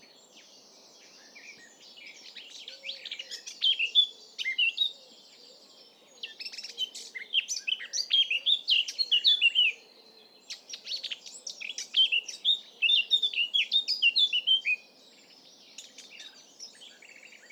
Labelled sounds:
Eurasian Blackcap (Sylvia atricapilla)
- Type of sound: song
- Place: Basildon District (near Billericay), Essex, England, United Kingdom
- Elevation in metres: 60
- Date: 2015-05-23 05:30
- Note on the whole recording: Recorded in scrub with trees and bushes of varying height. Close to an urban area. Kindly identified by Willem-Pier Vellinga on Xeno-Canto